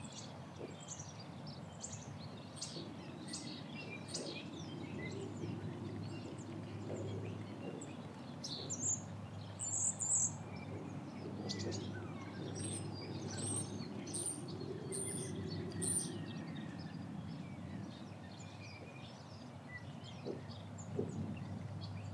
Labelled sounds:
Common Starling (Sturnus vulgaris)